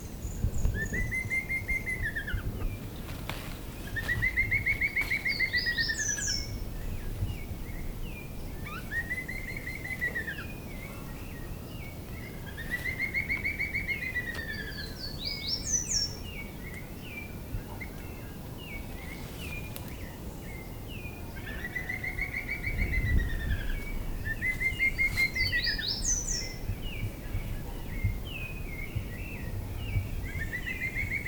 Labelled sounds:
Spot-breasted Antvireo (Dysithamnus stictothorax)
- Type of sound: song